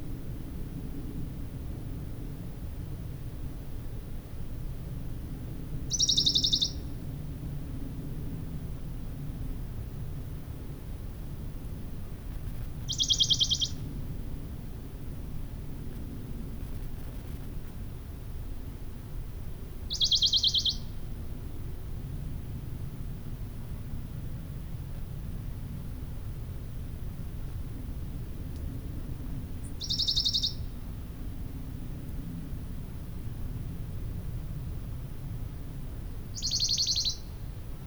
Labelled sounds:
Western Bonelli's Warbler (Phylloscopus bonelli)
- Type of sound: song